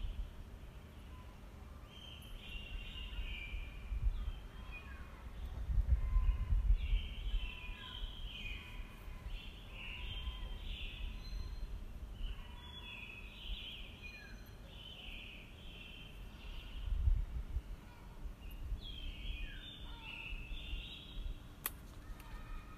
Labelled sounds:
Austral Thrush (Turdus falcklandii)